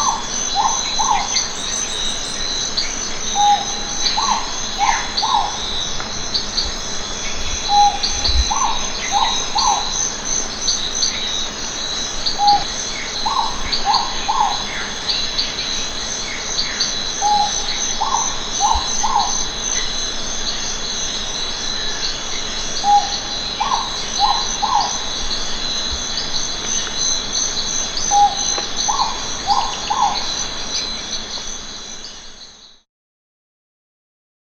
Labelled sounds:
Luzon Hawk-Owl (Ninox philippensis)
- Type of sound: song